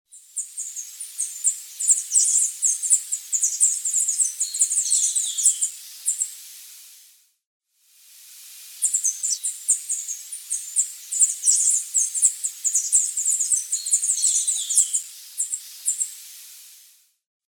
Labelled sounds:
Saffron-crowned Tanager (Tangara xanthocephala)
- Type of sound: call
- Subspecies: venusta
- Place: Napo: 'Cabañas San Isidro', 1-2 km SW Cosanga, Ecuador
- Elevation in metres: 2100
- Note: Moore et al. 2013: Bird Sounds of Ecuador DVD Group. Looped one time